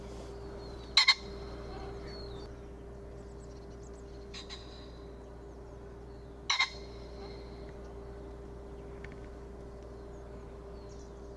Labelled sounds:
Common Pheasant (Phasianus colchicus)
- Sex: male
- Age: adult
- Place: Munkahusviken, Karlshamn, Karlshamn Municipality, Blekinge län, Sweden
- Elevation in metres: 0
- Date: 2020-08-30 09:00
- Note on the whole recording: Två tuppar markerar mot varandra